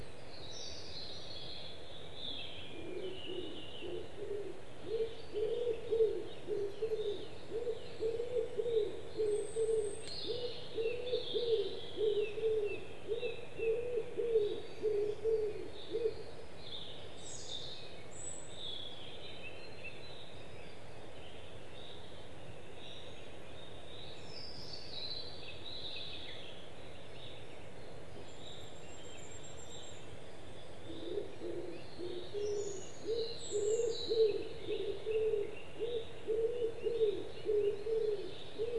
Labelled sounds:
Common Wood Pigeon (Columba palumbus)
- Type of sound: song
- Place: Bieszczadzki PN, Nasiczne, Carphatian Mountains, Poland
- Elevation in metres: 700
- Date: 2020-05-25 6:25
- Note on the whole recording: automatic record, mixed forest near the stream, 4 series of calls (next 0:30, 1:01, 1:47)